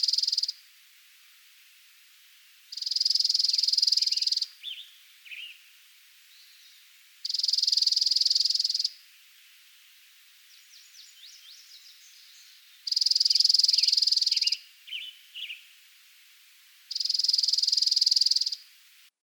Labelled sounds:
Dark-eyed Junco (Junco hyemalis)
- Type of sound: song